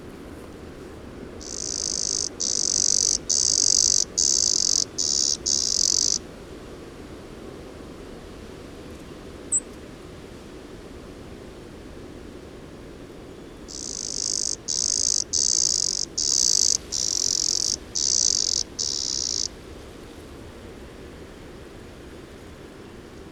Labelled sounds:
Clay-colored Sparrow (Spizella pallida)
- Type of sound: song
- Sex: male
- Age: adult
- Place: Mont Royal Cemetery, Montréal, Québec, Canada
- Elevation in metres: 160
- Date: 2023-06-27 12:30
- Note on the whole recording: A (slightly) out of range individual that has been present at this location for several days. Rather uncommon in the East here and somewhat rare to show up on the island of Montreal. I believe this individual is the first record at this specific location (Mont Royal Cemetery) in 6 years. Habitat is mostly open graveyard with some trees and bushes sprinkled throughout. The bird sings from either in a tree or the top of tall gravestones (about 3 meters tall?) and has been staying in a very small restricted area of the cemetery despite similar habitat throughout. The bird sang two song types: a 2 buzz song and a multi-buzz song. This recording is the multi buzz version. No filters applied, normalized to -3dB